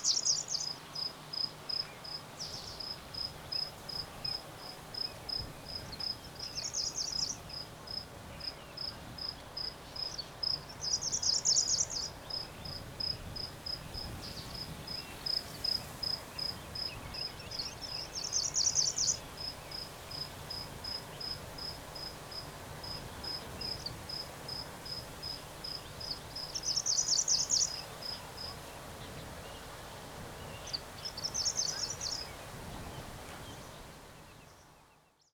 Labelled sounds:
Grey-breasted Prinia (Prinia hodgsonii)
- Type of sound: song